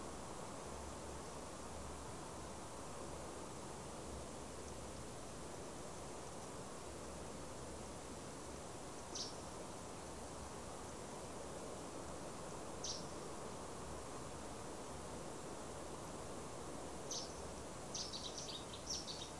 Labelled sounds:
Cetti's Warbler (Cettia cetti)
- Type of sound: song